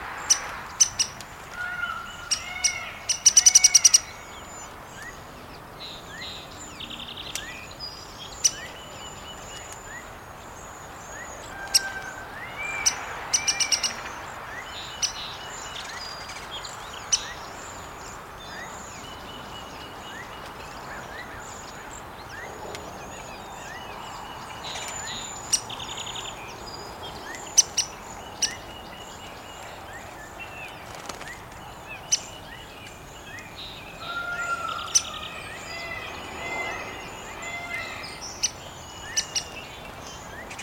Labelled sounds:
Downy Woodpecker (Dryobates pubescens)
- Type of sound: call
- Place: Lake Solano County Park, Solano County, California, United States
- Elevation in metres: 40
- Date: 2017-03-19 10:30